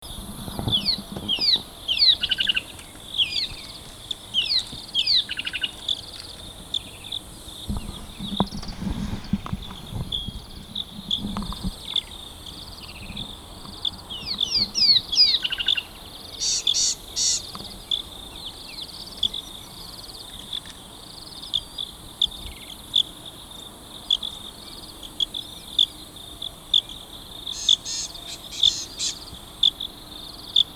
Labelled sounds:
Rattling Cisticola (Cisticola chiniana)
- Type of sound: call
- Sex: male, uncertain
- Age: adult
- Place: Zaagkuilsdrifr thornveld, Hammanskraal, Limpopo, South Africa
- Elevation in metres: 1000
- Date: 2020-12-20 05:30